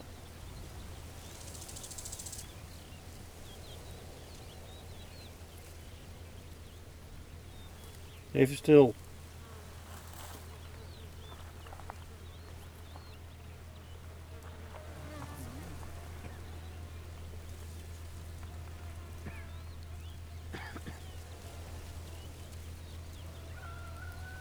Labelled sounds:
Aegean Match Grasshopper (Ochrilidia pruinosa)
- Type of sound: calling song